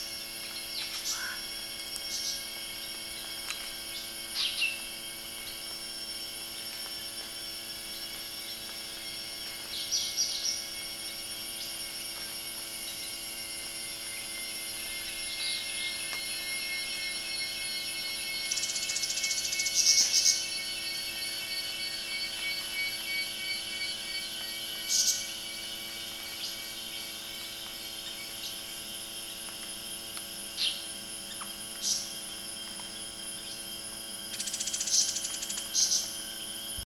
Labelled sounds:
Brown Fulvetta (Alcippe brunneicauda)
- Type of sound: call